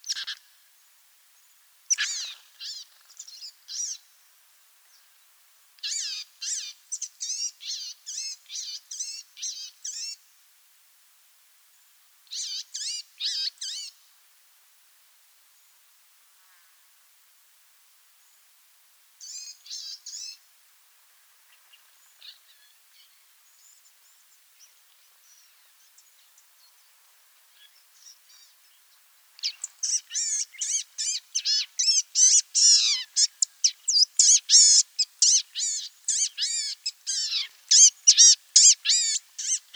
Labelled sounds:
Blue-grey Gnatcatcher (Polioptila caerulea)